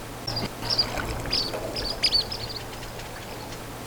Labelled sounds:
Little Bee-eater (Merops pusillus)
- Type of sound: call
- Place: Kilombero river (sailing on the river), near Ifakara bridge, Ulanga, Morogoro Region, Tanzania
- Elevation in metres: 245
- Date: 2019-06-30 13:26